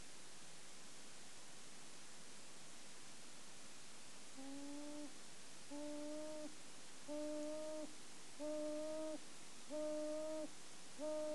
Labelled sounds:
Tawny Frogmouth (Podargus strigoides)
- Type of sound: song